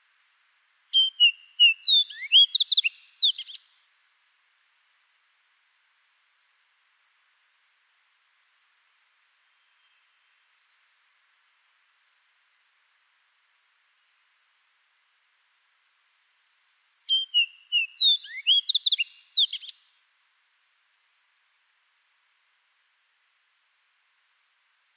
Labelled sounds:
Slate-colored Fox Sparrow (Passerella schistacea)
- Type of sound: song